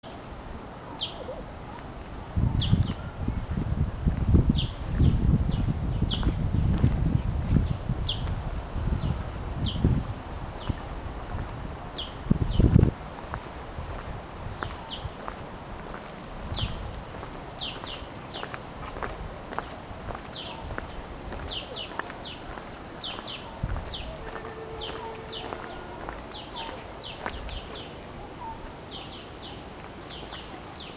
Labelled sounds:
Black-headed Bulbul (Brachypodius melanocephalos)
- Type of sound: call
- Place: Lăk, Đắk Lắk, Vietnam
- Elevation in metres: 500
- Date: 2015-12-26 08:00